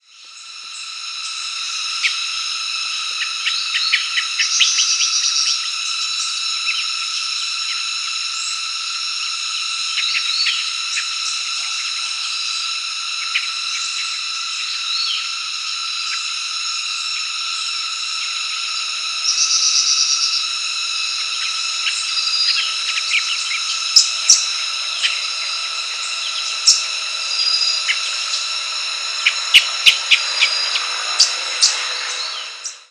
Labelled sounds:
Taiwan Thrush (Turdus niveiceps)
- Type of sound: alarm call, call, flight call
- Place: Anmashan, Taichung County, Taiwan
- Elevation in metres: 2400
- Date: 2017-10-01 08:00